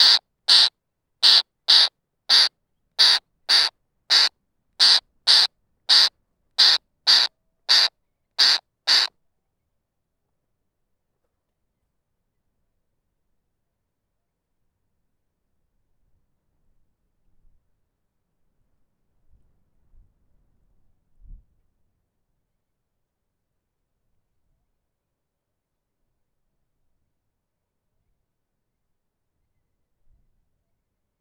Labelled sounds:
Wilson's Storm Petrel (Oceanites oceanicus)
- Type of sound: song